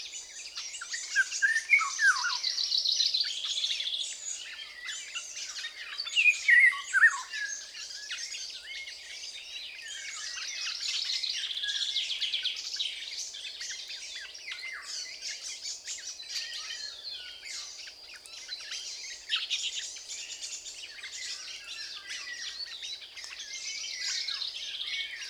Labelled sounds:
Eurasian Golden Oriole (Oriolus oriolus)